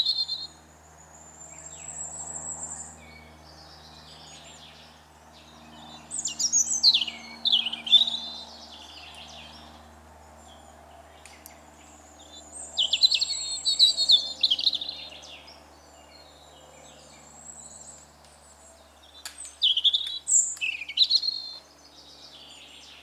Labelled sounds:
European Robin (Erithacus rubecula)
- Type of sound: song